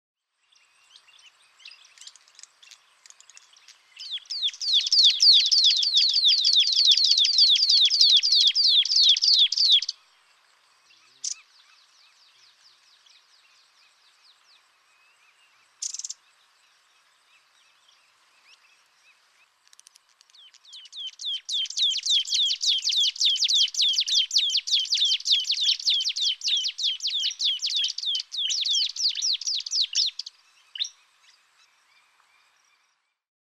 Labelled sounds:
Red-winged Prinia (Prinia erythroptera)
- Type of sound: call, song
- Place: Tujering, Gambia
- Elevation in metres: 20
- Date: 2018-06-25 07:00
- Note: Duet and call